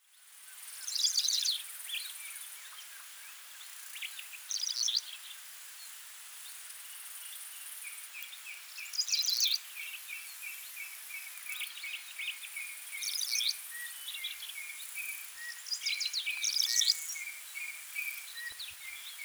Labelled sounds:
Sun Lark (Galerida modesta)
- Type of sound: song
- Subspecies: modesta
- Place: Kati, Koulikoro, Mali
- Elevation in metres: 550
- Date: 2018-10-28 09:30